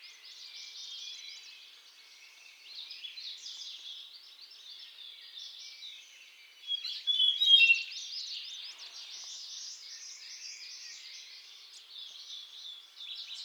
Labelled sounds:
White-tailed Robin (Myiomela leucura)
- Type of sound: song